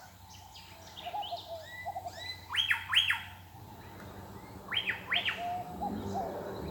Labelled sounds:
Arafura Shrikethrush (Colluricincla megarhyncha)
- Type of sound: song
- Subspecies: parvula
- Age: adult
- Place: Lee Point, Darwin Municipality, Northern Territory, Australia
- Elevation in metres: 10
- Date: 2021-07-08 08:10
- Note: reciprocal vocalisations made from foraging pair